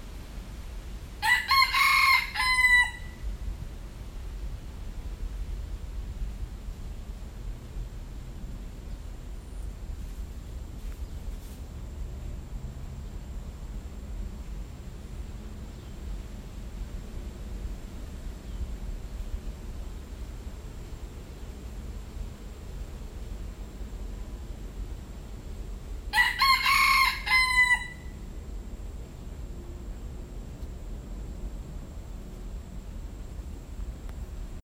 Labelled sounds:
Red Junglefowl (Gallus gallus)
- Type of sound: song